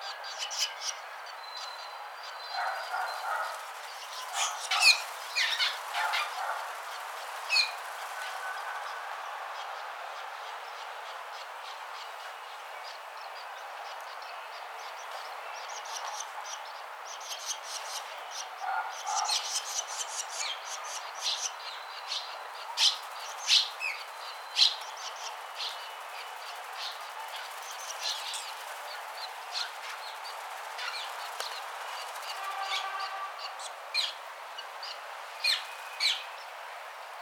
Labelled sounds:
Chestnut-collared Swallow (Petrochelidon rufocollaris)
- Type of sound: flight call